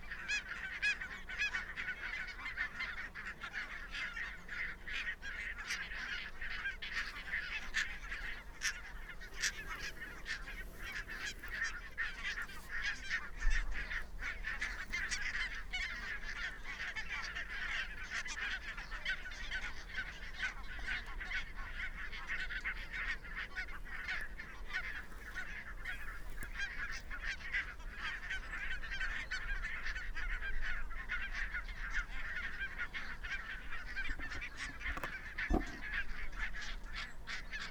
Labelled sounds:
Barnacle Goose (Branta leucopsis)